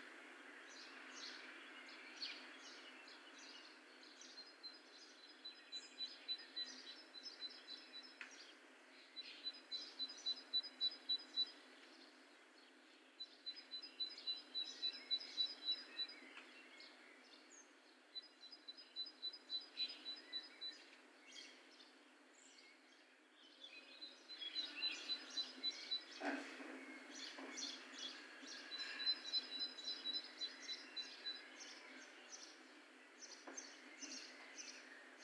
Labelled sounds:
Great Tit (Parus major)
- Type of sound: song